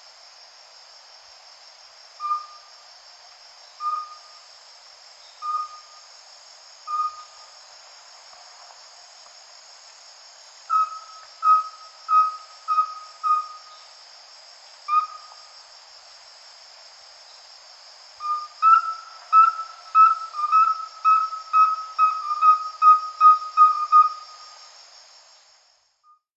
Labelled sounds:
Rusty-belted Tapaculo (Liosceles thoracicus)
- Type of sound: song